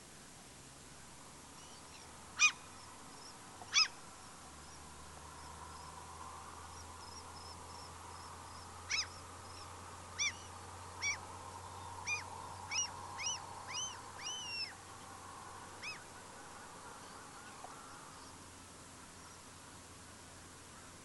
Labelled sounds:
Common Gull (Larus canus)
- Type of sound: nocturnal flight call
- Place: Ballycotton, County Cork, Ireland
- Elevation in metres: 0
- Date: 2022-07-31 02:00